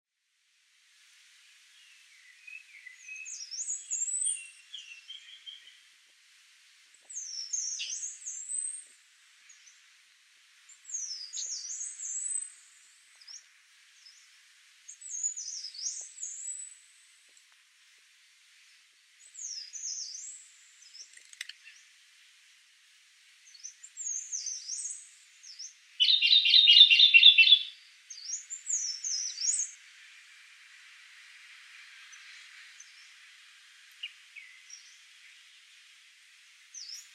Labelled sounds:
Yellow-browed Warbler (Phylloscopus inornatus)
- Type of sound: call, song
- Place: Cape Nanhui, China
- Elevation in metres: 0
- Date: 2020-05-03 11:30